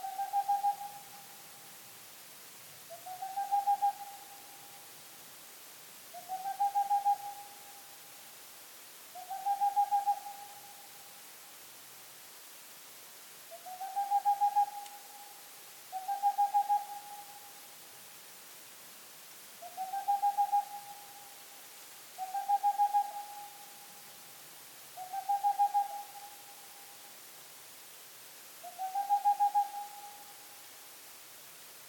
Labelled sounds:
Boreal Owl (Aegolius funereus)
- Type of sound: song